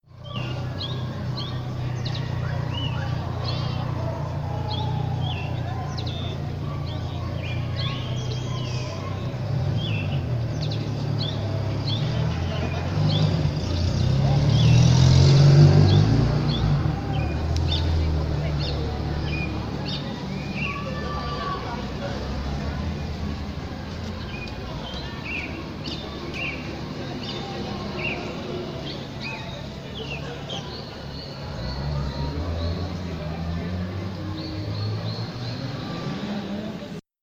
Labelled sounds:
Austral Thrush (Turdus falcklandii)
- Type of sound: song
- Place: Plaza Cívica (near Valparaíso), Valparaiso, Valparaíso, Chile
- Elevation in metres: 10
- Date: 2019-12-10 19:30
- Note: Registro zorzal en urbe de la ciudad de Valparaíso, entre medio de manifestaciones día de los DDHH